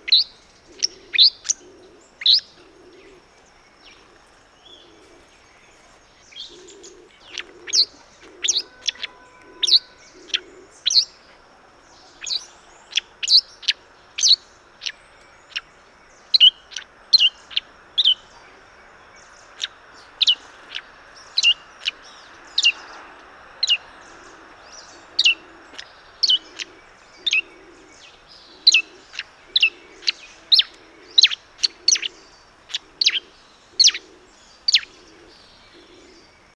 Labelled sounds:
Singing Cisticola (Cisticola cantans)
- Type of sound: song